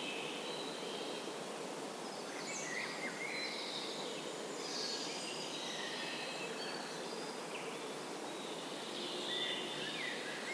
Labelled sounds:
Stock Dove (Columba oenas)
- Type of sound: song